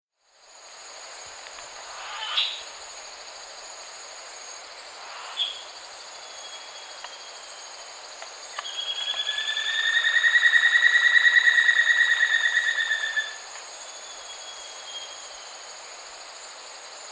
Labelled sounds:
Black-banded Woodcreeper (Dendrocolaptes picumnus)
- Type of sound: call, song
- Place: Reserva Natural Palmarí, Río Javarí, Amazonas, Brazil
- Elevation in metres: 50
- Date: 2010-08-07 17:00
- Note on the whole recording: Agitated song after playback